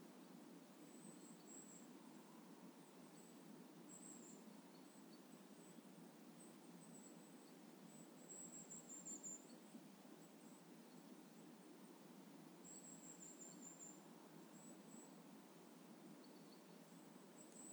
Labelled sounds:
Goldcrest (Regulus regulus)
- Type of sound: call